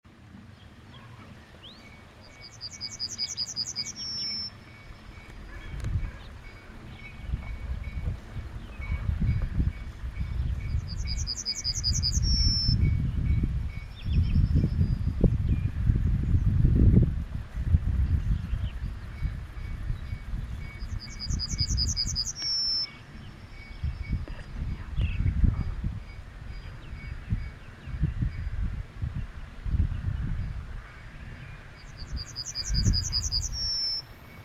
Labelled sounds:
Yellowhammer (Emberiza citrinella)
- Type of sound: song
- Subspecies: citrinella
- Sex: male
- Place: Toky, Pidvolochys'kyi district, Ternopil's'ka oblast, Ukraine
- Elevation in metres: 50
- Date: 2013-06-22 15:30